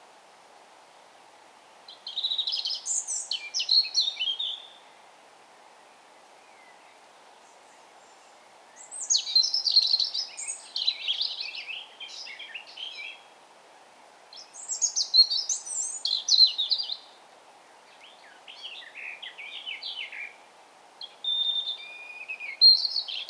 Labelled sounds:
European Robin (Erithacus rubecula)
- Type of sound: song